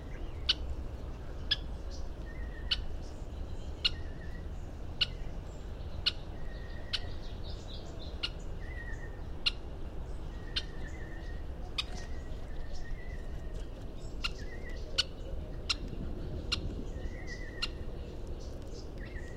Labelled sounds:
Western Kingbird (Tyrannus verticalis)
- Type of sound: call